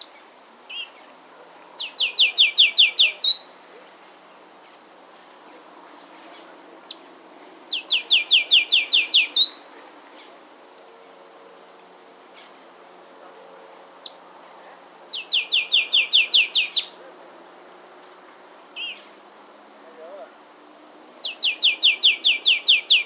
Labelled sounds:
Golden Vireo (Vireo hypochryseus)
- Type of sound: song